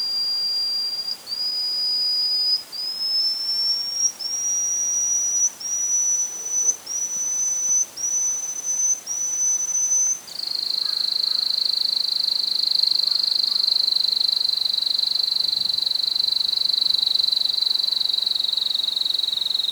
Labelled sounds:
Yellow-bellied Bush Warbler (Horornis acanthizoides)
- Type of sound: song